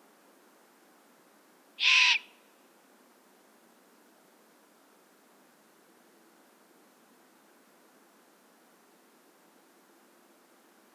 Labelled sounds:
Great Horned Owl (Bubo virginianus)